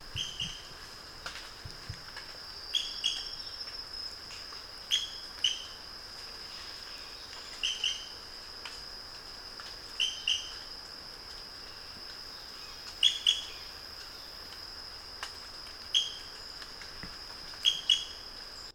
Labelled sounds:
Scale-crested Pygmy Tyrant (Lophotriccus pileatus)
- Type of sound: song
- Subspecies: squamaecrista
- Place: Un Poco del Choco, Pichincha, Ecuador
- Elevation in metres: 1700
- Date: 2019-08-21 14:00